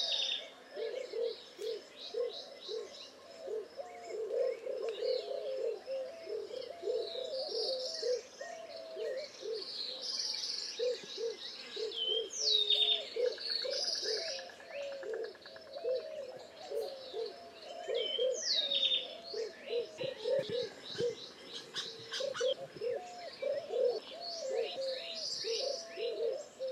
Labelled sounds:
Russet-crowned Motmot (Momotus mexicanus)